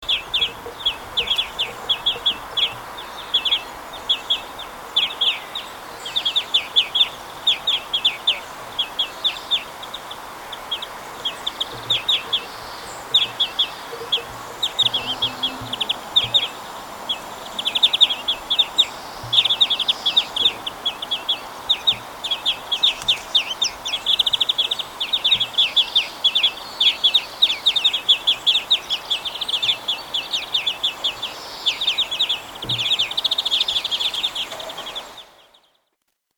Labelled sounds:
European Greenfinch (Chloris chloris)
- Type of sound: calls of juveniles and an adult
- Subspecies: chloris
- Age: adult, juvenile
- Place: Bromley by Bow, London, United Kingdom
- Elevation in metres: 5
- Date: 2009-07-19 06:15